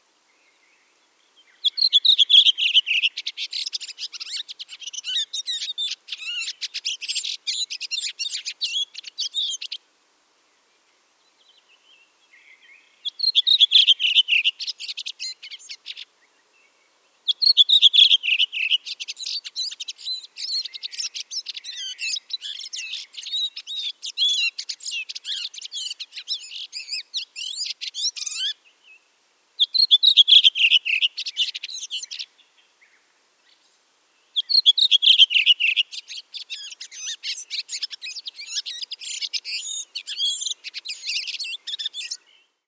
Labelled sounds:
Redwing (Turdus iliacus)
- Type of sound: song